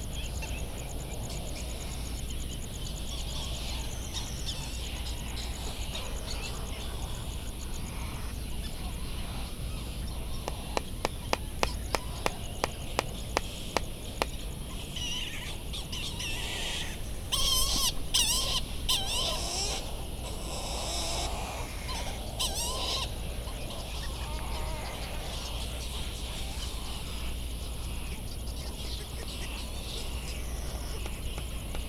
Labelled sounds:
Bonin Petrel (Pterodroma hypoleuca)